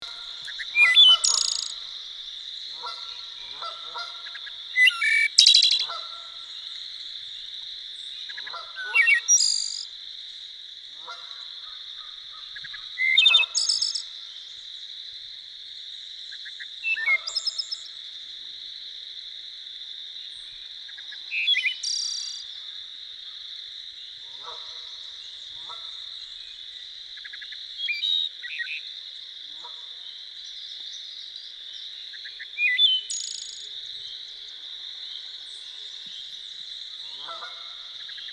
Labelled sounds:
Wood Thrush (Hylocichla mustelina)
- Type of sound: song
- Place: Wild River State Park, Chisago County, Minnesota, United States
- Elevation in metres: 260
- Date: 2014-05-11 06:30